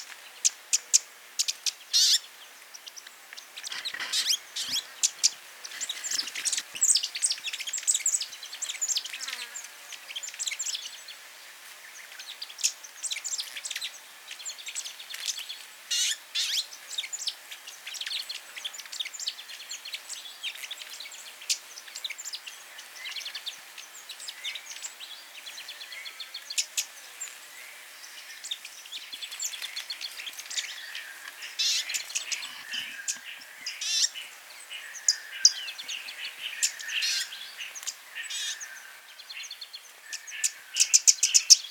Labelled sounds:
White-bellied Sunbird (Cinnyris talatala)
- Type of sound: two males interacting